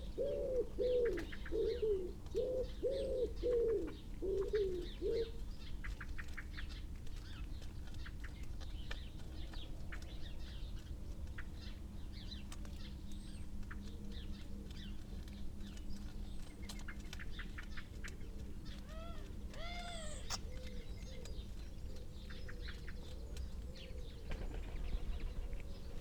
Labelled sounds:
Common Starling (Sturnus vulgaris)